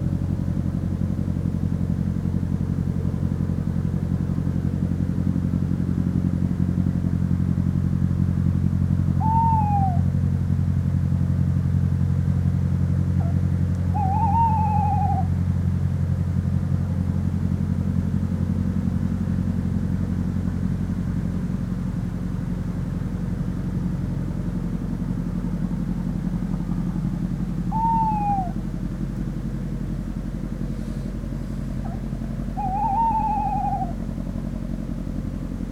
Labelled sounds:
Tawny Owl (Strix aluco)
- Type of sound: song